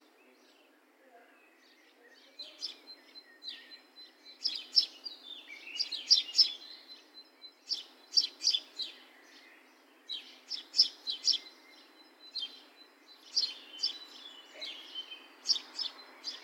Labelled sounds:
House Sparrow (Passer domesticus)
- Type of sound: call, song
- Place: Bobingen / Schwettinger -in Bayern, Germany
- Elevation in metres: 516
- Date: 2021-05-16